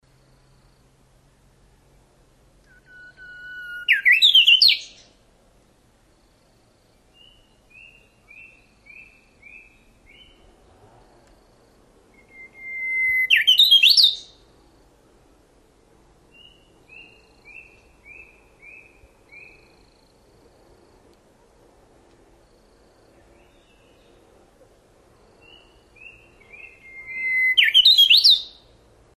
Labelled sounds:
Philippine Bush Warbler (Horornis seebohmi)
- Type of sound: song
- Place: Mount Data, Luzon, Philippines
- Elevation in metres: 2300
- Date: 2007-03-12